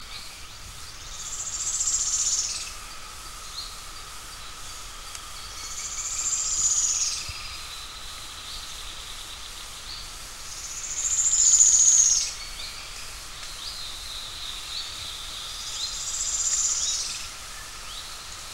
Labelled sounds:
Olive Spinetail (Cranioleuca obsoleta)
- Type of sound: song
- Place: Intervales National Park, Sao Paulo, Brazil
- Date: 2004-08-04 17:30
- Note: ID certainty 90%. (Archiv. tape 330 side A track 39 seq. A)